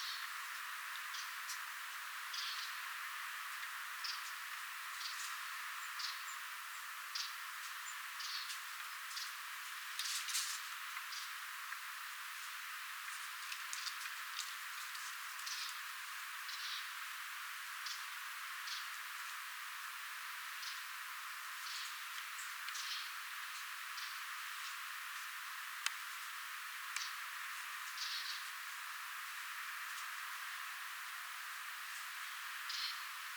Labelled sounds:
Lesser Whitethroat (Curruca curruca)
- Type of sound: call